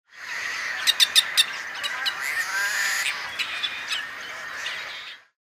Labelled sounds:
Tricolored Blackbird (Agelaius tricolor)
- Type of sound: flight call, song
- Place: Jacumba Hot Springs, pond and marsh, San Diego County, California, United States
- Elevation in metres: 850
- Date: 2015-04-27 08:52